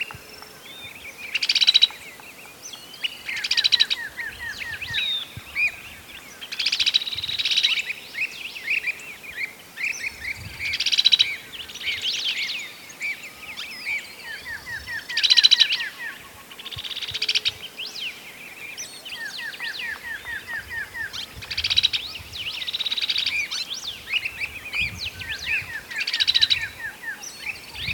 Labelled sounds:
Crested Hornero (Furnarius cristatus)
- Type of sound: call
- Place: Blumental, Teniente Primero Manuel Irala Fernández, Presidente Hayes, Paraguay
- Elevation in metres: 110
- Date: 2014-09-21 08:00